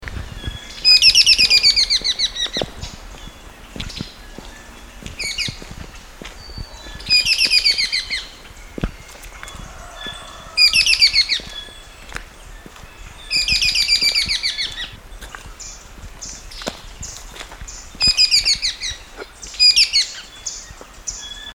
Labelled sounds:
Loggerhead Kingbird (Tyrannus caudifasciatus)
- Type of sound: call
- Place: Soroa, Artemisa, Cuba
- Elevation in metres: 220
- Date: 2018-01-07 07:40
- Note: Mystery descending series of notes. Loggerhead Kingbird seen nearby, so this species is suspected